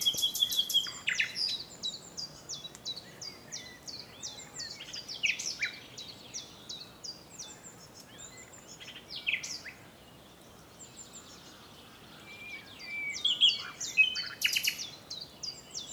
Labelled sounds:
Common Nightingale (Luscinia megarhynchos)
- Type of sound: song
- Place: Bratislava, Bratislava IV, Bratislava Region, Slovakia
- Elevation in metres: 140
- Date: 2024-04-13 09:00